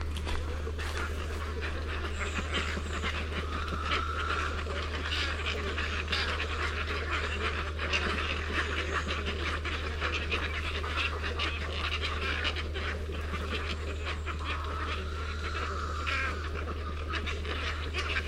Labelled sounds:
Western Cattle Egret (Bubulcus ibis)
- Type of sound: call
- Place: Berenty Private Reserve, spiny forest, Madagascar
- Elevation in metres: 120
- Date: 2017-11-25 07:30